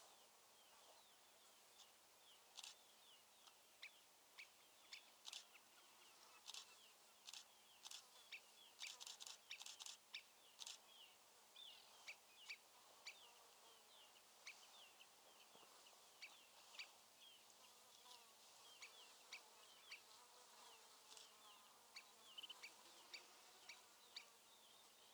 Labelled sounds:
Snow Bunting (Plectrophenax nivalis)